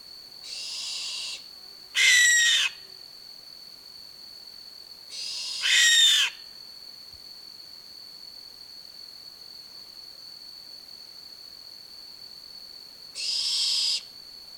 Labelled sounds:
Eastern Barn Owl (Tyto javanica)